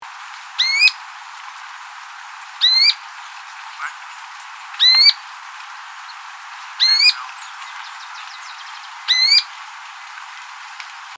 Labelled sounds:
Rufous Spinetail (Synallaxis unirufa)
- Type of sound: song
- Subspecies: unirufa
- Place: Reserva Tapichalaca, Valladolid, Zamora-Chinchipe, Ecuador
- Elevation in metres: 2500
- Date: 2007-12-28 07:45